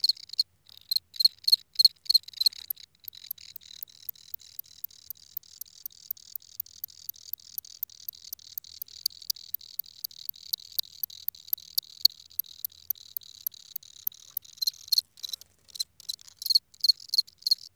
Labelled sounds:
Field Cricket (Gryllus campestris)
- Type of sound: courtship song